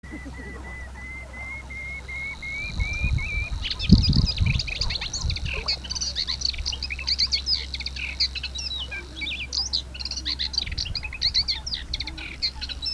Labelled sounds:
Moustached Warbler (Acrocephalus melanopogon)
- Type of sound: song
- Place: Priyutnenskiy rayon, Respublika Kalmykiya, Russian Federation
- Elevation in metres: 10
- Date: 2017-04-13 06:00